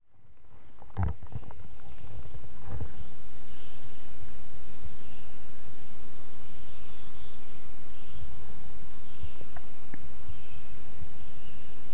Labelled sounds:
Black-throated Green Warbler (Setophaga virens)
- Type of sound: song
- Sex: male
- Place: St Patricks Road pf 179168, Canada
- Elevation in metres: 50
- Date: 2020-07-17 07:01